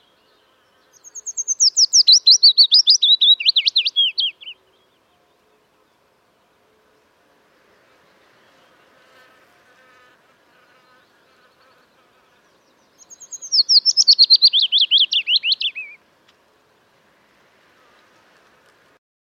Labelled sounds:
Willow Warbler (Phylloscopus trochilus)
- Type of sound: song